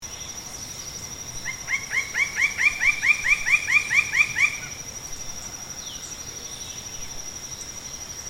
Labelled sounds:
Lineated Woodpecker (Dryocopus lineatus)
- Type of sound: song
- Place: Guaduas, Cundinamarca, Colombia
- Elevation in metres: 1400
- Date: 2017-02-12 07:30
- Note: One male seen and heard, singing, pecking and resting in a tree of Ocotea sp in forest interior of premontane forest. It did short flies in the canopy (less one minute each fly).It remained mainly pecking on the trunk for insect larvae and after feed it turns its head and It did these monotonous songs repeated in a sequence with different time intervals ( range between 1 and 5 min) , being this cut, the first song of this sequence. Look recordings XC405083 ; XC405084; XC405085 ; XC405086 and XC405087. Probably same individual as XC379657, but I'm not sure. Because this last one was recorded 150 meters from this place. Recording distance was 10 meters for this and all cuts. Recorder and microphone were on a tripod